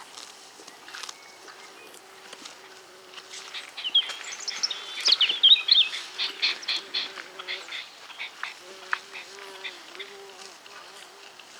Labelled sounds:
Red-legged Partridge (Alectoris rufa)
- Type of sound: song